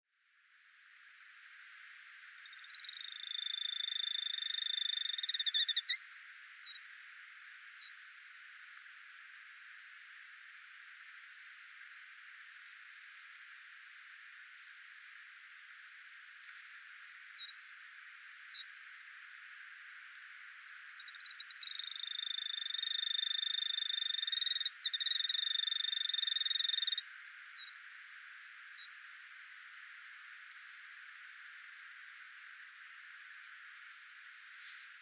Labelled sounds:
Killdeer (Charadrius vociferus)
- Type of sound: alarm call
- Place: Canoe Reach, Kinbasket Lake, British Columbia, Canada
- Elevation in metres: 750
- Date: 2014-06-04 10:00